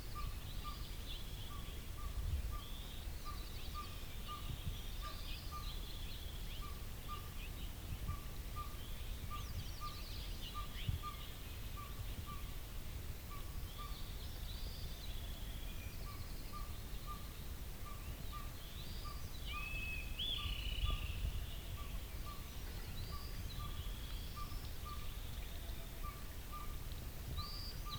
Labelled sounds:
Mountain Pygmy Owl (Glaucidium gnoma)
- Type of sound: song